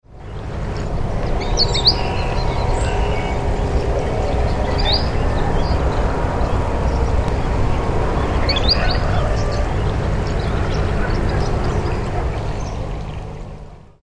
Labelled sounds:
Green Sandpiper (Tringa ochropus)
- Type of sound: flight call
- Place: Rossano (near Pantano Martucci), Provincia di Cosenza, Calabria, Italy
- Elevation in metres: 0
- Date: 2015-07-31 06:41